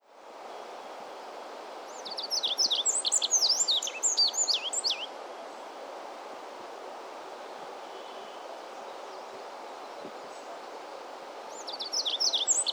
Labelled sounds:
Olive-backed Pipit (Anthus hodgsoni)
- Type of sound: song
- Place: Mirnoye, Turukhansky District, Krasnoyarsk Krai, Russian Federation
- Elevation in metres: 20
- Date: 2017-06-15 05:00